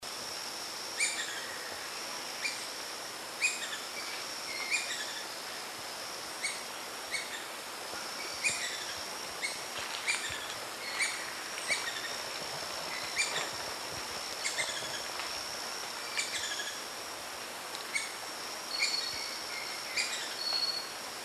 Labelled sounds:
Red-stained Woodpecker (Veniliornis affinis)
- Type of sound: call
- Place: Estação Ecológica de Murici, Murici, Alagoas, Brazil
- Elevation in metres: 580
- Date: 2002-10-10 06:40